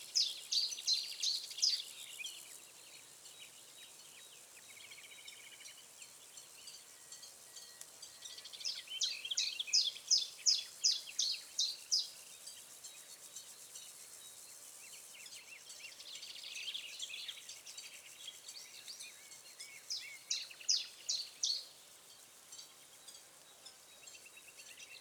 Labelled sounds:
Common Chiffchaff (Phylloscopus collybita)
- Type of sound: song